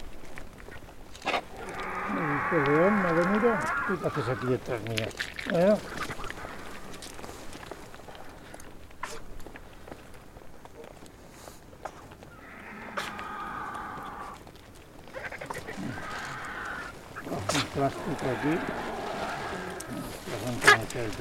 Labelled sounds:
Griffon Vulture (Gyps fulvus)
- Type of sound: call